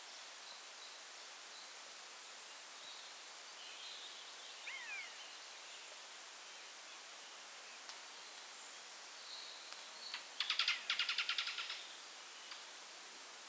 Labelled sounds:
Ring Ouzel (Turdus torquatus)
- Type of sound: call